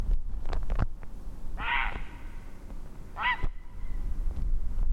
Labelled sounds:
Grey Heron (Ardea cinerea)
- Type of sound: nocturnal flight call
- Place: Fléron, Liège, Wallonie, Belgium
- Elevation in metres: 200
- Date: 2022-04-01 03:22